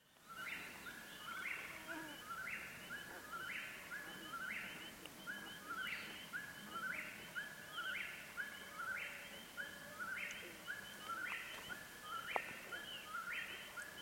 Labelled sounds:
Eastern Whip-poor-will (Antrostomus vociferus)
- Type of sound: song
- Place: Douro-Dummer (near Norwood), Peterborough County, Ontario, Canada
- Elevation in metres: 220
- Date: 2015-06-04 21:30
- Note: Singing from mixed woods beside lake